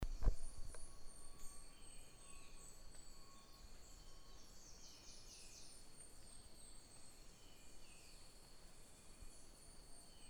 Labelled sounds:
Black Tinamou (Tinamus osgoodi)
- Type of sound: song
- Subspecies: hershkovitzi
- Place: Napo: Entrance to Narupa Reserve, Loreto road, Ecuador
- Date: 2017-12-08 07:00
- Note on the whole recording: Two birds started counter-singing at 6:20 more than 100 linear m away from each other. They continued singing until 8:40 at 5–15 min intervals. Recorded bird was singing in a deep creek, moving slowly in a small area. Habitat was old second-growth. Recorded with in-built microphone of a Zoom H4n